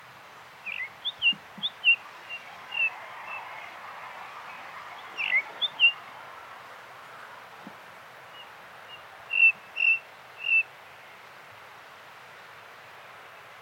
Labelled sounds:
Ring Ouzel (Turdus torquatus)
- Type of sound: song
- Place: Gergeti, Mtskheta-Mtianeti, Georgia
- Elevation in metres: 2300
- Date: 2023-05-12 14:00